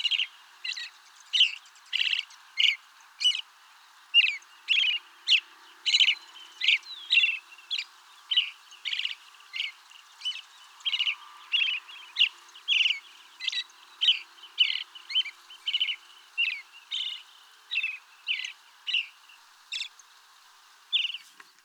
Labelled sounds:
American Robin (Turdus migratorius)
- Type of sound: song